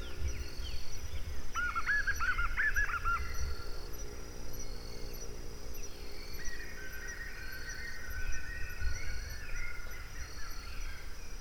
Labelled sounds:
White-eared Puffbird (Nystalus chacuru)
- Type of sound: song